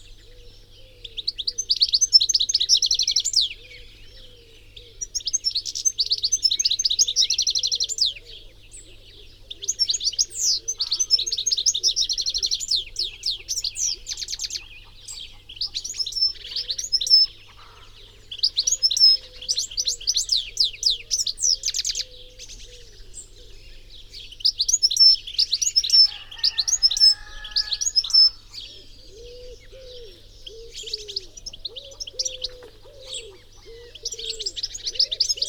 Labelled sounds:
European Goldfinch (Carduelis carduelis)
- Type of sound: song